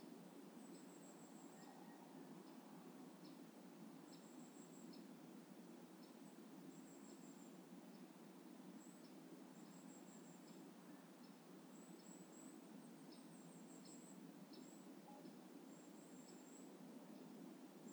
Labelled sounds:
Goldcrest (Regulus regulus)
- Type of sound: call